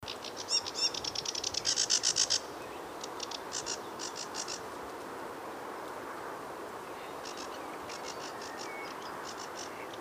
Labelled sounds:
Sedge Warbler (Acrocephalus schoenobaenus)
- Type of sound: song
- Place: Buytenpark, Zoetermeer, Netherlands
- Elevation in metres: 0
- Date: 2010-04-14 20:47